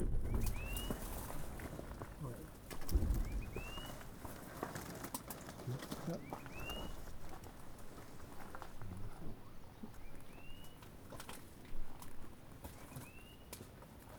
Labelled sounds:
Red-shouldered Vanga (Calicalicus rufocarpalis)
- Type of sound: song
- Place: La Table National Park, Tulear, Madagascar
- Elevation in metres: 130
- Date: 2018-10-23 16:14